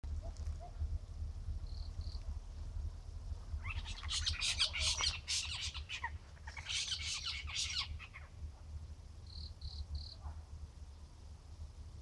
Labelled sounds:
Spotted Owlet (Athene brama)
- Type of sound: call
- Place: Thakurdwara, Bardiya, Nepal
- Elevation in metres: 180
- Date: 2017-01-09 19:14